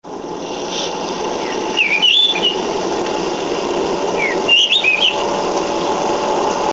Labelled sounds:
Cape Robin-Chat (Cossypha caffra)
- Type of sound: song
- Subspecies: caffra
- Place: Ceres, Western Cape, South Africa
- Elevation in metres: 1100
- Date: 2008-01-17
- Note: Made with a dictaphone so not a great recording